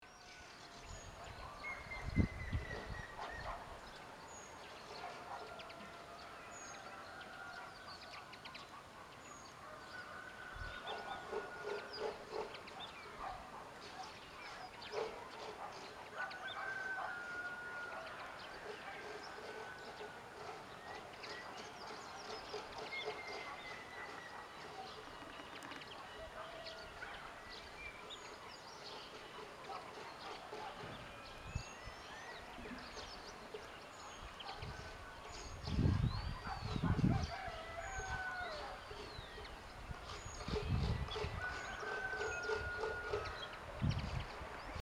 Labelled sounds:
Grey-headed Woodpecker (Picus canus)
- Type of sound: call
- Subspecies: canus
- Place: Toky, Pidvolochys'kyi district, Ternopil's'ka oblast, Ukraine
- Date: 2017-03-05 08:56